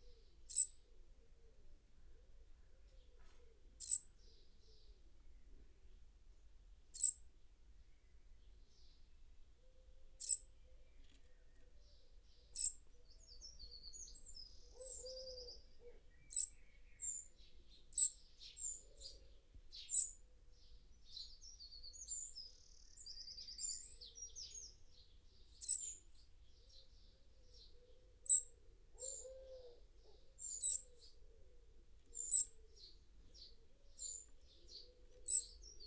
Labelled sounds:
Eurasian Wren (Troglodytes troglodytes)
- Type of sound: call